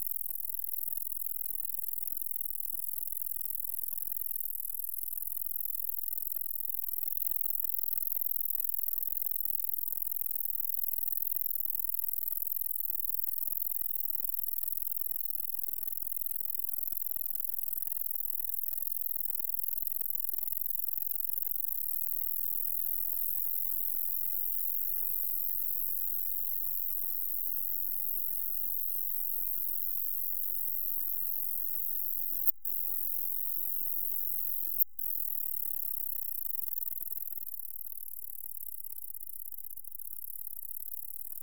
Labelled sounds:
Large Saw-tailed Bush-cricket (Polysarcus denticauda)
- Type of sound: ? calling song